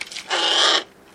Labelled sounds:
Hooded Crow (Corvus cornix)
- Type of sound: subsong
- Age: adult
- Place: Berlin-Kreuzberg, Germany
- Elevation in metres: 40
- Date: 2022-10-21 08:04
- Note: A foraging Hooded crow (Corvus cornix) grunts. Urban enviroment with maple, poplar, basswood and plane trees, and also some bushes and lawns. Feeding place covered with gravel. Bird ID verified by automatic wildlife camera. WS853. Gain: 10 dB; NR: -6 dB; LPF: No; HPF: No. 8°C, light wind sw, overcast